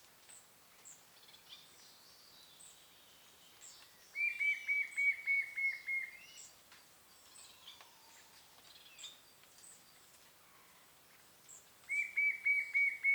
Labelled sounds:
White-shouldered Fire-eye (Pyriglena leucoptera)